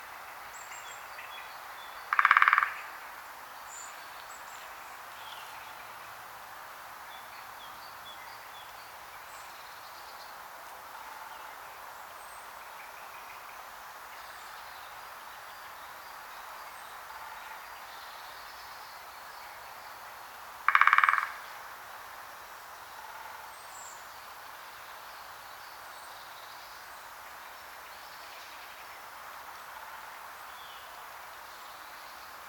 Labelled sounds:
Great Spotted Woodpecker (Dendrocopos major)
- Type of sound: drumming
- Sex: male
- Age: adult
- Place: Zagreb, City of Zagreb, Croatia
- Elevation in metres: 120
- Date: 2024-02-16 10:00